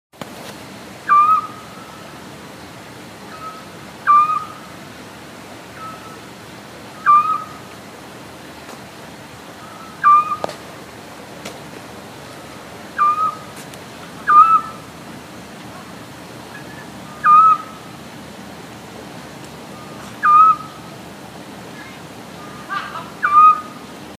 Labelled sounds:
Eurasian Scops Owl (Otus scops)
- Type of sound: song
- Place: Rovinj, Općina Rovinj, Istarska županija, Croatia
- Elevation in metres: 30
- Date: 2016-06-25 23:00